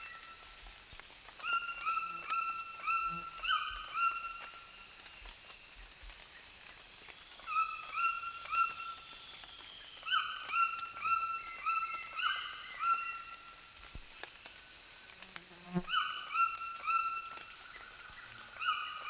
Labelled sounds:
White-throated Toucan (Ramphastos tucanus)
- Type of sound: song